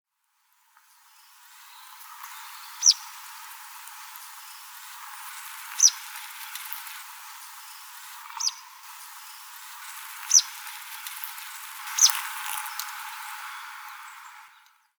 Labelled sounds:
Citrine Wagtail (Motacilla citreola)
- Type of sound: alarm call, flight call
- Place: Linosa, Sicilia, Italy
- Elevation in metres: 40
- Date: 2014-10-31 12:30